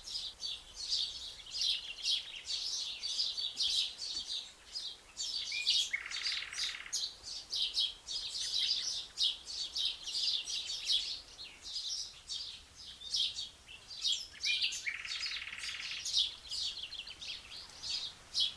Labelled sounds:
House Sparrow (Passer domesticus)